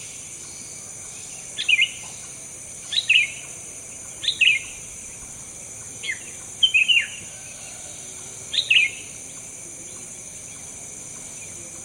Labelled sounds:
Sooty-headed Bulbul (Pycnonotus aurigaster)
- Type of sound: song